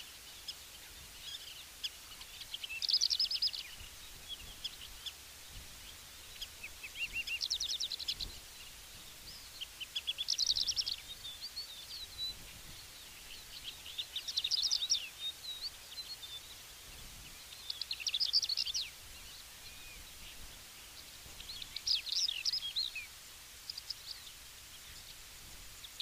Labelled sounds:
Greater Short-toed Lark (Calandrella brachydactyla)
- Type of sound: song